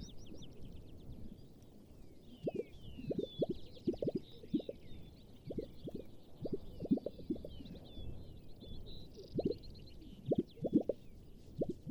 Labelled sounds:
Gunnison Grouse (Centrocercus minimus)
- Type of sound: lekking